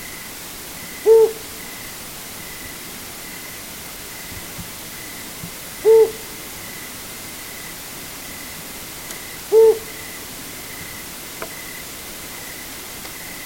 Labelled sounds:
Flammulated Owl (Psiloscops flammeolus)
- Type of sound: call